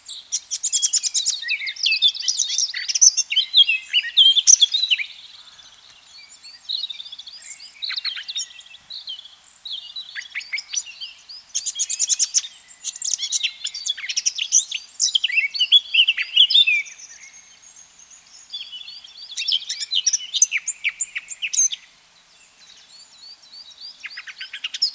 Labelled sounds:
Eurasian Blackcap (Sylvia atricapilla)
- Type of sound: song, subsong
- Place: Saint-Pierre, Jura, Bourgogne-Franche-Comté, France
- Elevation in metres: 900
- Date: 2020-04-25 06:30